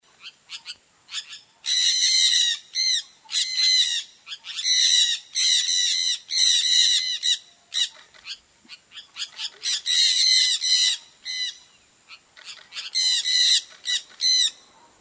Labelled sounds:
Jandaya Parakeet (Aratinga jandaya)
- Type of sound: call
- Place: Nova Roma, Goiás State, Brazil
- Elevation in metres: 650
- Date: 2015-07-09 13:30